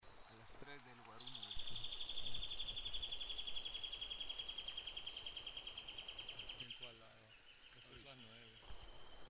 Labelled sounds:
Tawny-winged Woodcreeper (Dendrocincla anabatina)
- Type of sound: song
- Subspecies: anabatina
- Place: Reserva de la Biosfera Río Plátano - Casa de Tabla, Colon, Honduras
- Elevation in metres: 360
- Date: 2015-07-06 07:00